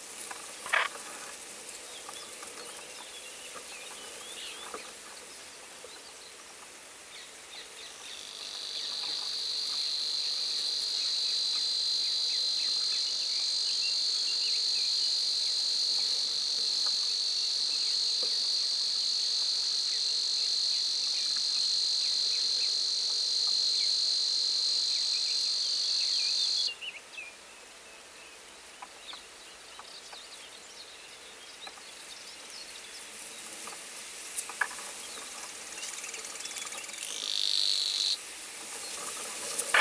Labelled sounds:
Savi's Warbler (Locustella luscinioides)